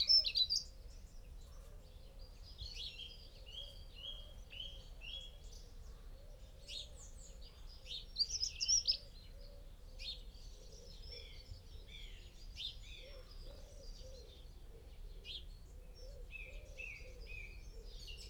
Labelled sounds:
Dunnock (Prunella modularis)